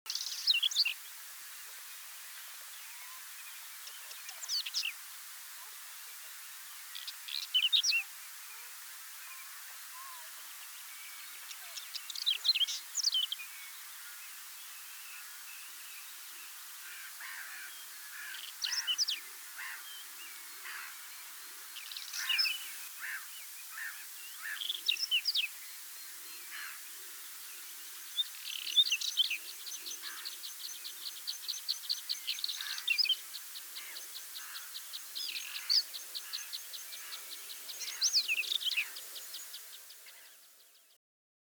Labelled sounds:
Whinchat (Saxicola rubetra)
- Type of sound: song
- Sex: male
- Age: adult
- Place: Raistinger Wiesen, near Raisting, Oberbayern, Bayern, Germany
- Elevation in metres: 550
- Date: 2022-05-01 09:11
- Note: In a Whinchat protection area, at least 5 Whinchats sing after a cold night. Cloudy, no sun. Childs in the background